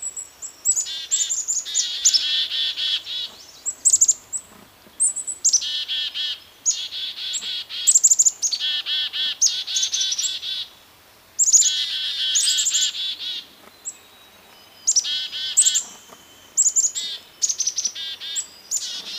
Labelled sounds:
Black-capped Chickadee (Poecile atricapillus)
- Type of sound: call